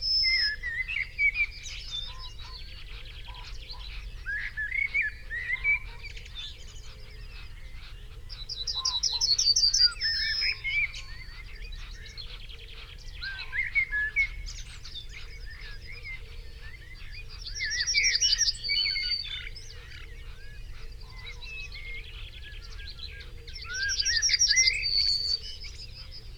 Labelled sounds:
Yellowhammer (Emberiza citrinella)
- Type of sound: song